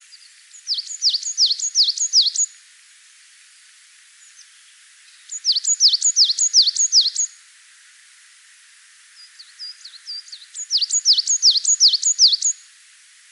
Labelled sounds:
Coal Tit (Periparus ater)
- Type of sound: song
- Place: Augsburg, Siebentischwald, (EHW), Germany
- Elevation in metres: 500
- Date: 2013-12-30 09:30
- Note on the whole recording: in mixed forest at the rim of an little open area